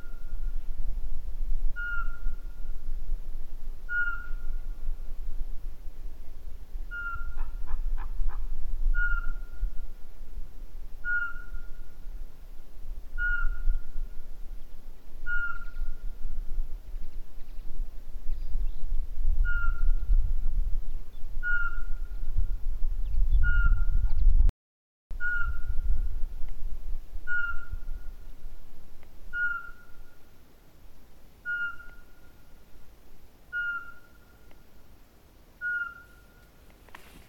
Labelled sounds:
Eurasian Pygmy Owl (Glaucidium passerinum)